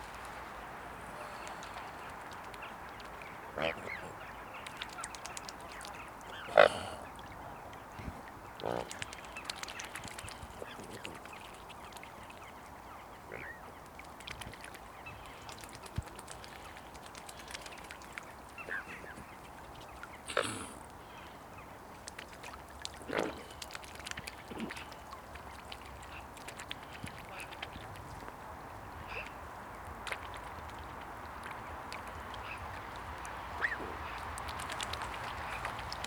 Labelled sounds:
Mute Swan (Cygnus olor)
- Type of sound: call